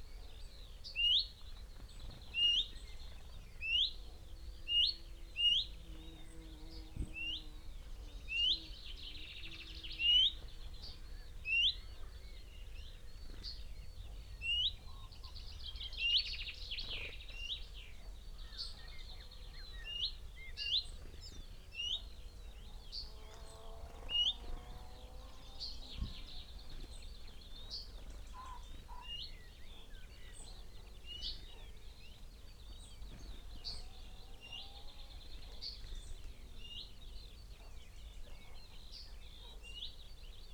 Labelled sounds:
Willow Warbler (Phylloscopus trochilus)